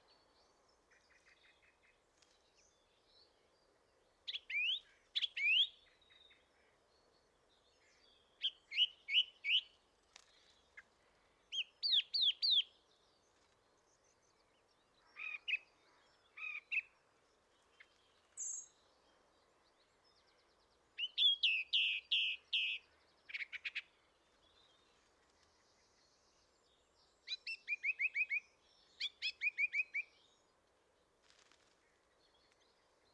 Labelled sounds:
Song Thrush (Turdus philomelos)